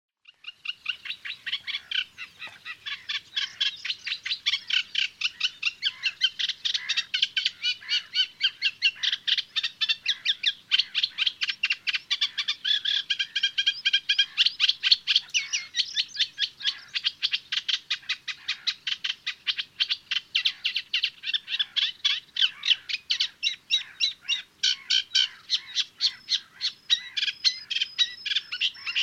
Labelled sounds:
Eurasian Reed Warbler (Acrocephalus scirpaceus)
- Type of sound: song
- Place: Saeftinghe, Zeeland, Netherlands
- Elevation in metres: 0
- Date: 2019-05-18 09:40